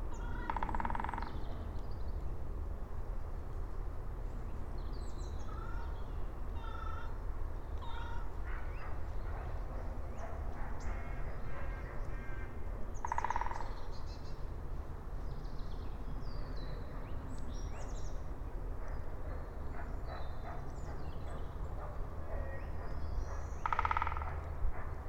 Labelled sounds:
Great Spotted Woodpecker (Dendrocopos major)
- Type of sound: drumming